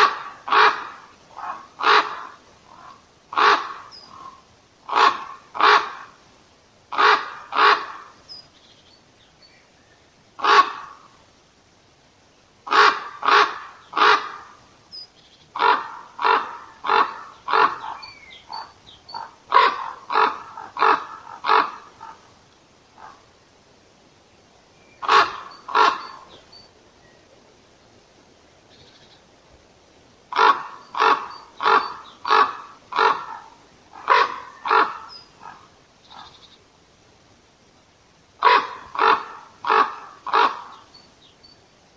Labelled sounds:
Northern Raven (Corvus corax)
- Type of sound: call